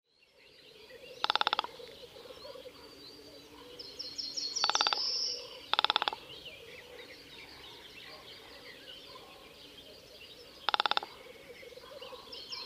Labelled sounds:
Northern Raven (Corvus corax)
- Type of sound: call
- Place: Puska, Adazu poligons, Latvia
- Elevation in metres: 10
- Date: 2013-05-19 06:00